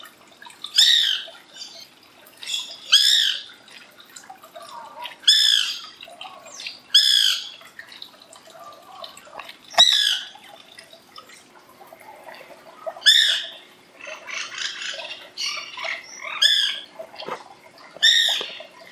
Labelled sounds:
White Woodpecker (Melanerpes candidus)
- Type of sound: alarm call
- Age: adult
- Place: Reserva do Setor Sítio de Recreio Caraíbas-Goiânia, Goiás, Brazil
- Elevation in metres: 750
- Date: 2020-04-18 10:24